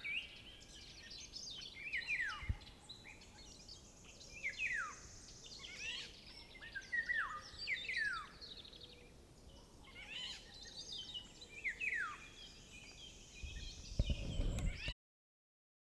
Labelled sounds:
Eurasian Golden Oriole (Oriolus oriolus)